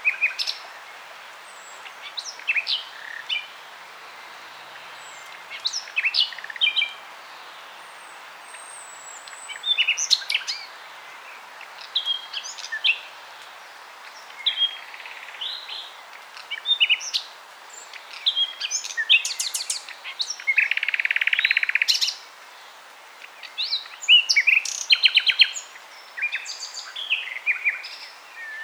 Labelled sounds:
Common Nightingale (Luscinia megarhynchos)
- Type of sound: song